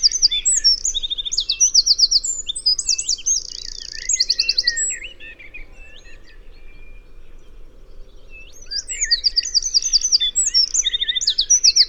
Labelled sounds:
Eurasian Wren (Troglodytes troglodytes)
- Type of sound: song